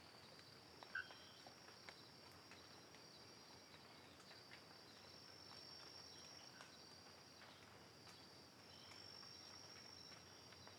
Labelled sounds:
Brown Tinamou (Crypturellus obsoletus)
- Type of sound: call